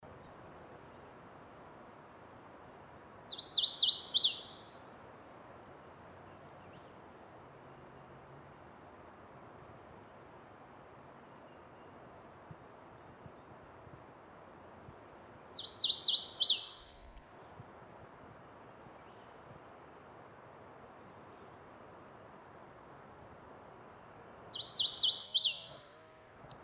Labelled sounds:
Hooded Warbler (Setophaga citrina)
- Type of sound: song
- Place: Conroe, Montgomery County, Texas, United States
- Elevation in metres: 50
- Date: 2014-04-08 09:30